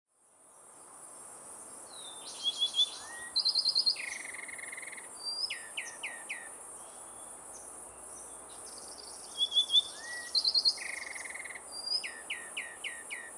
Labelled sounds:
Mountain Yellow Warbler (Iduna similis)
- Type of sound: song
- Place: Kijabe (forest remnant), Kenya
- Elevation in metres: 2600
- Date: 2018-11-19 10:40